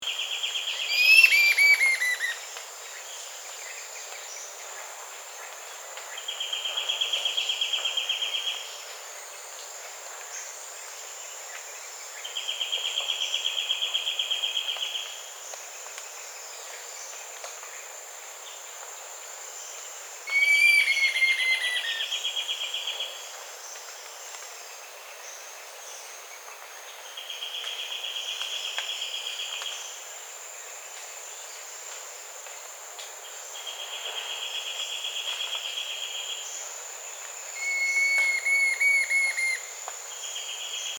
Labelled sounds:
Curve-billed Scythebill (Campylorhamphus procurvoides)
- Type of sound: song
- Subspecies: sanus
- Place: 5km west of San Isidro, Bolivar, Venezuela
- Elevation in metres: 170
- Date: 2008-07-10 08:00